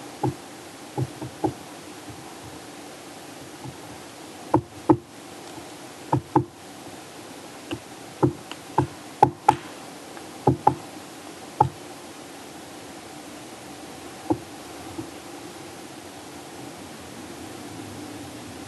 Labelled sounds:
Black Woodpecker (Dryocopus martius)
- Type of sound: drumming